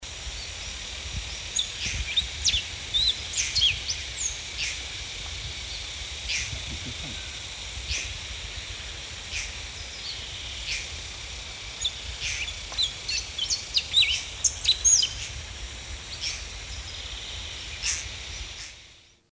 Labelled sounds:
Orange-throated Tanager (Wetmorethraupis sterrhopteron)
- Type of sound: call, song
- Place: Zamora-Chinchipe: 1-2 km W Shaimi, Nangaritza Valley, Ecuador
- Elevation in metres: 1000
- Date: 2007-03-31 10:30
- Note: Song-like calls and song from group of 3 birds. Edge of clearing in humid forest